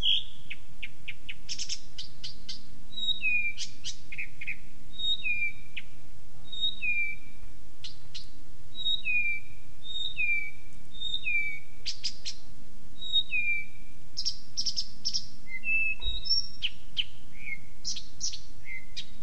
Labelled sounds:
Blyth's Reed Warbler (Acrocephalus dumetorum)
- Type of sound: song